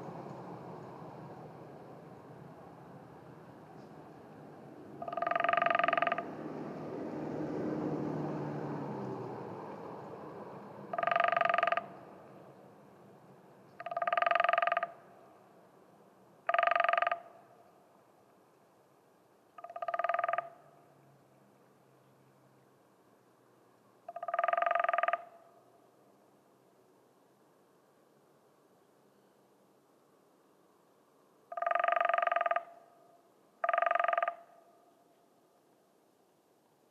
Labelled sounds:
Arizona Woodpecker (Leuconotopicus arizonae)
- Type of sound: drumming